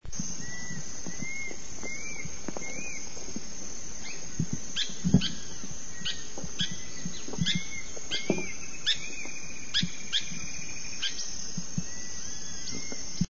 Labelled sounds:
Cinnamon Attila (Attila cinnamomeus)
- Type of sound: song
- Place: Antofagasta, near Riberalta, Bolivia